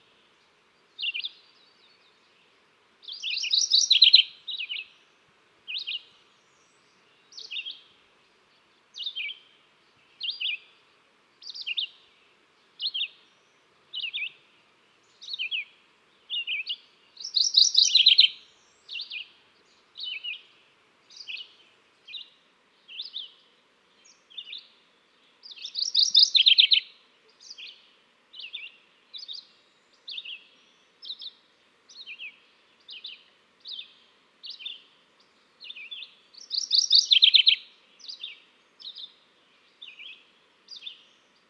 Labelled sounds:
Mourning Warbler (Geothlypis philadelphia)
- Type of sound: song
- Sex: male
- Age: adult
- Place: Scott Bog Road, Coos Co., New Hampshire, United States
- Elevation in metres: 600
- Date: 2021-06-18 05:00